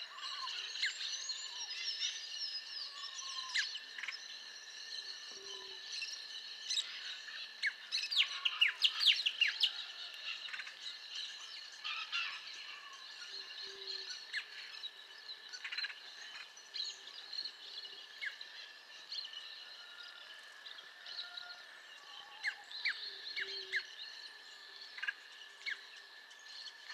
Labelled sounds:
Bolivian Blackbird (Oreopsar bolivianus)